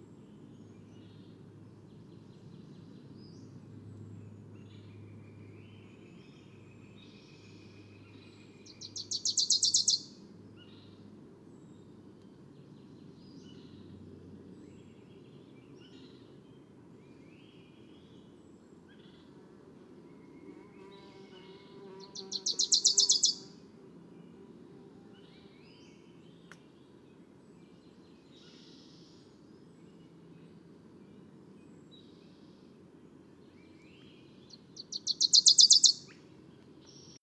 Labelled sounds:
Wilson's Warbler (Cardellina pusilla)
- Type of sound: song